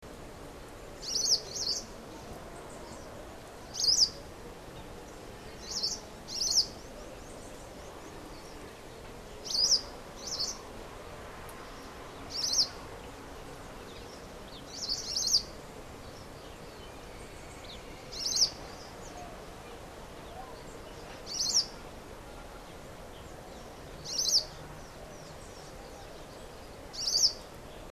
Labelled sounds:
Streaky Seedeater (Crithagra striolata)
- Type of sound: song
- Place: Addis Ababa, Ethiopia
- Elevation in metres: 2350
- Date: 2009-12-17 10:30